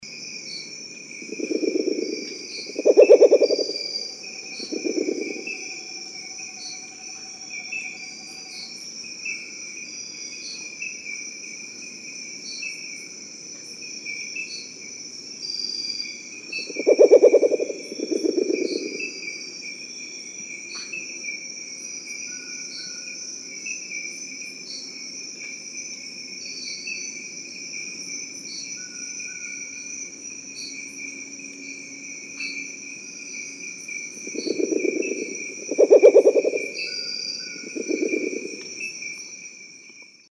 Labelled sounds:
Tawny-browed Owl (Pulsatrix koeniswaldiana)
- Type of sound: duet, song
- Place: Reserva Natural da Vale - Linhares, Espirito Santo, Brazil
- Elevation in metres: 40
- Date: 2004-03-14 05:14
- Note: Humid forest. Pair, after playback of pre-recorded song